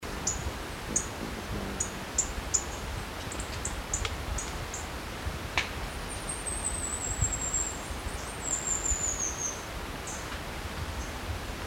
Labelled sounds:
Golden-eyed Flowerpiercer (Diglossa glauca)
- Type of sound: song
- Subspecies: tyrianthina
- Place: Zamora-Chinchipe: Filo de Chumbiriatza, tepui 4.5 km SW Las Orchideas, above "Cabañas Yankuam", Nangaritza Valley, Ecuador
- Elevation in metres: 1550
- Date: 2007-04-08 09:30